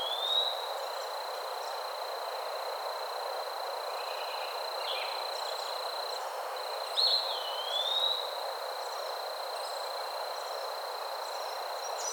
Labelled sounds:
Eastern Wood Pewee (Contopus virens)
- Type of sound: song